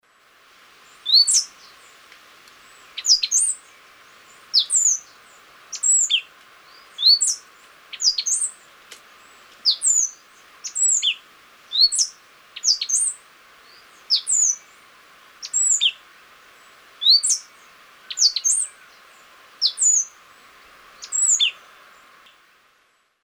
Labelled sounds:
Grey-browed Brushfinch (Arremon assimilis)
- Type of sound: song
- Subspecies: nigrifrons
- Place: Azuay: upper Yunguilla Valley, Ecuador
- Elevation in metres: 1650